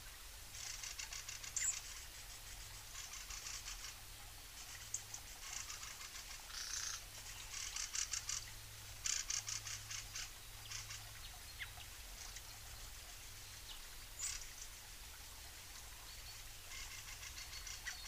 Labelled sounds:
Mistle Thrush (Turdus viscivorus)